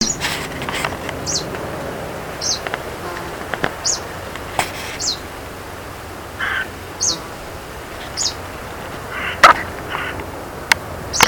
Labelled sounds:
Greenish Warbler (Phylloscopus trochiloides)
- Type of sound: call
- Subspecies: viridanus
- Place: Shetland Islands, Scotland, United Kingdom
- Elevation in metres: 20
- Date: 2018-08-01 16:30